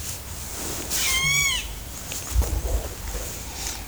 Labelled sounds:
Golden-tailed Woodpecker (Campethera abingoni)
- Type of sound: call
- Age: adult
- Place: Lusaka, Lusaka Province, Zambia
- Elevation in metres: 1200
- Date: 2019-08-17 06:29
- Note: Heard calling in miombo woodland. Gain increased